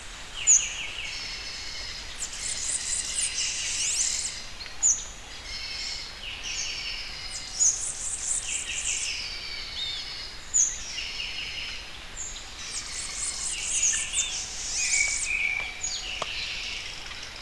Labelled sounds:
Bananaquit (Coereba flaveola)
- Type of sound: song
- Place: Bonampak, Chiapas, Mexico
- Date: 2003-04-10 10:45
- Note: ID certainty 100%. (Archiv. tape 165 side A track 18 seq. A)